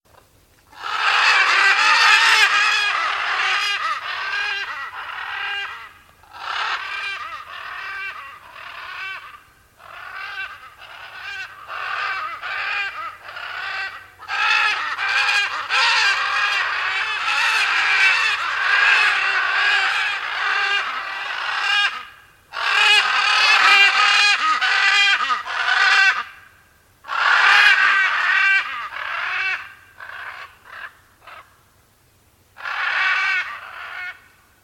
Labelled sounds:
Blue-and-yellow Macaw (Ara ararauna)
- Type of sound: flight call, song
- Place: Alto Araguaia, Mato Grosso, Brazil
- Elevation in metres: 650
- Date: 2013-08-21 10:00